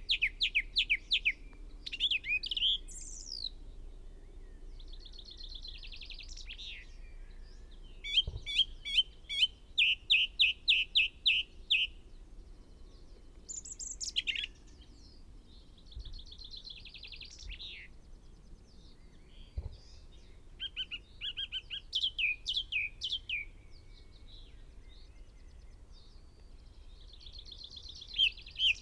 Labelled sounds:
Song Thrush (Turdus philomelos)
- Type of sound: song